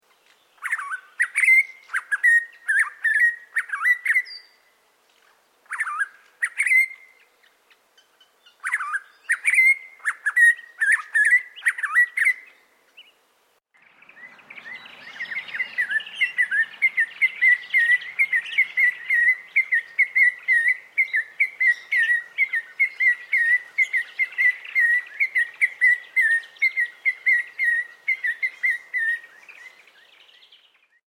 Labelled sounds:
Striped Honeyeater (Plectorhyncha lanceolata)
- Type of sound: song
- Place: Capertee Valley, NSW, Australia
- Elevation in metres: 377
- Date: 1999-09-03 14:40
- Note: song phrases, (2 cuts)